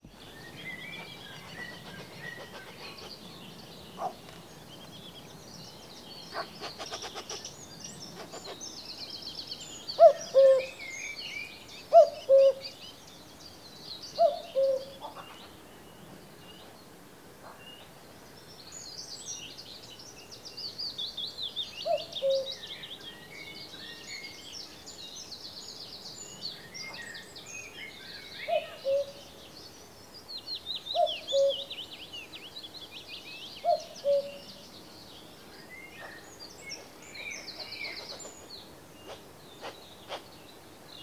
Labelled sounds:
Common Cuckoo (Cuculus canorus)